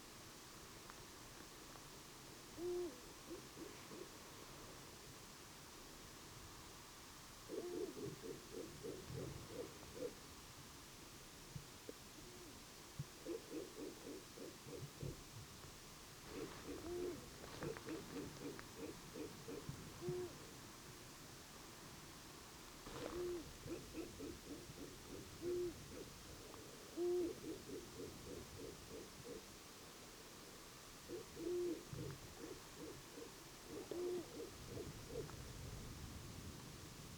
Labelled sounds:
Eurasian Eagle-Owl (Bubo bubo)
- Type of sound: song